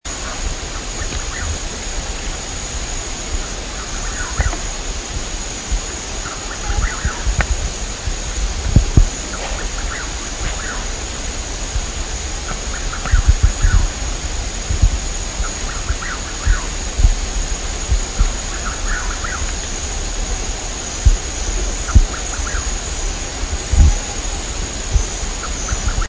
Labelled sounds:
Rufous Nightjar (Antrostomus rufus)
- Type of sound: song
- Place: Monte Alegre, state of Pará, Brazil
- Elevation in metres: 200
- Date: 2006-09-21 19:00
- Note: cerrado habitat